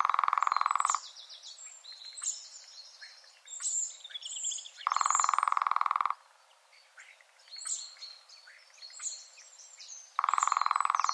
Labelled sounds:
Lesser Spotted Woodpecker (Dryobates minor)
- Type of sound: drumming